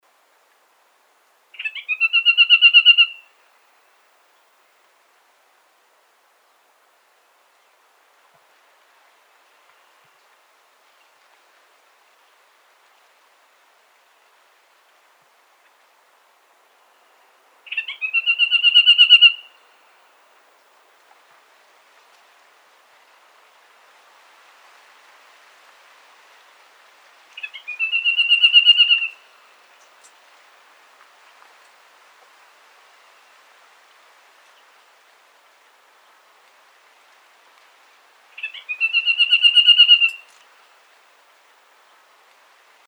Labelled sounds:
Mauritius Cuckooshrike (Lalage typica)
- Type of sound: song
- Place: Black River Gorge National Park, Machabee trail, Mauritius
- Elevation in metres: 600
- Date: 2012-11-19